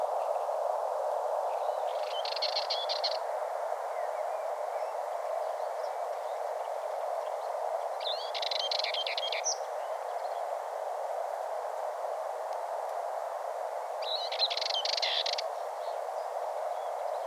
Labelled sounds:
Dartford Warbler (Curruca undata)
- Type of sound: song
- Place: Les Angles, Gard, Occitanie, France
- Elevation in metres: 150
- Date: 2021-03-29 09:00